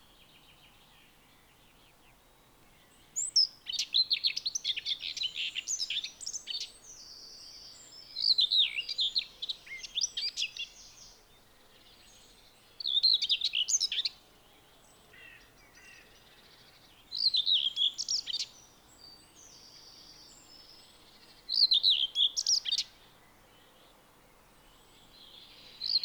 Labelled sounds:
Common Whitethroat (Curruca communis)